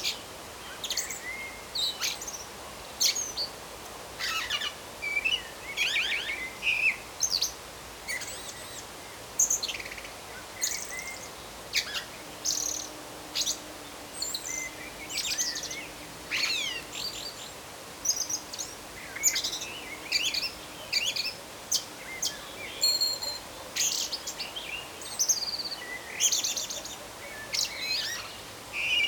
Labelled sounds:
Common Blackbird (Turdus merula)
- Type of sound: subsong